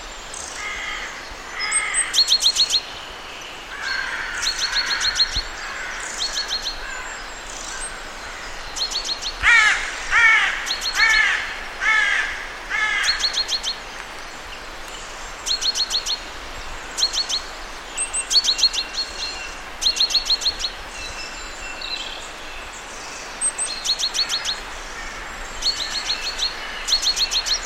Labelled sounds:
Great Tit (Parus major)